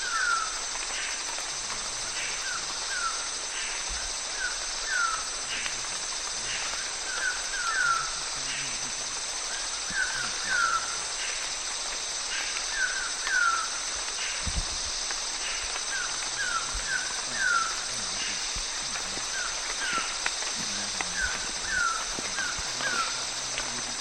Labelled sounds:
Olive Long-tailed Cuckoo (Cercococcyx olivinus)
- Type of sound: song